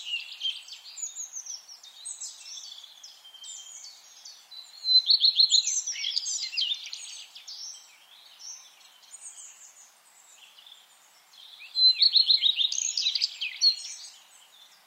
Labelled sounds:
Common Redstart (Phoenicurus phoenicurus)
- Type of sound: song